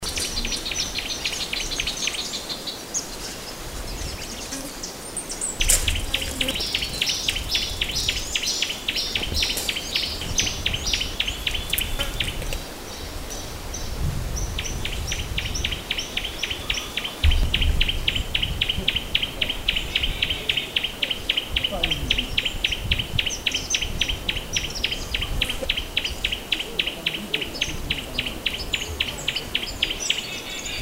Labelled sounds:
Yellow-breasted Apalis (Apalis flavida)
- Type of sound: song
- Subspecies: caniceps
- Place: Mole National Park, Ghana
- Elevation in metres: 200
- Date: 2010-03-06
- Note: Next to a creek in thick foliage